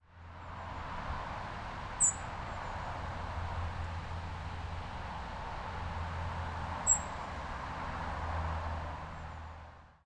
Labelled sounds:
European Robin (Erithacus rubecula)
- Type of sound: call
- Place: Gemeinde Meiningen (near Meiningen), Feldkirch, Vorarlberg, Austria
- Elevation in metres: 420
- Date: 2022-11-19 09:30
- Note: two calls from recording XC761925 ZOOM H4n Pro + Rode NTG1 not edited, just fade in - fade out bird not seen